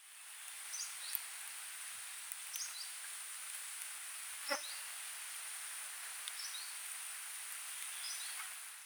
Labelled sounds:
Yellow-bellied Hyliota (Hyliota flavigaster)
- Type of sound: call
- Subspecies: flavigaster
- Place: Wassadou, Tambacounda, Senegal
- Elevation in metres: 10
- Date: 2018-06-16 11:30
- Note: Single bird calling from high up in a Kapok tree